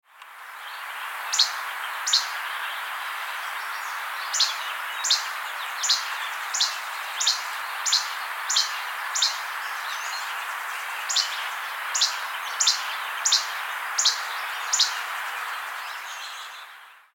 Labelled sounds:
Least Flycatcher (Empidonax minimus)
- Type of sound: song
- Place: Powderhorn Park, Minneapolis, Hennepin, Minnesota, United States
- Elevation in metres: 250
- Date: 2012-05-21 06:30
- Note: Natural vocalization from unseen bird in urban park. Traffic and wind noise filtered somewhat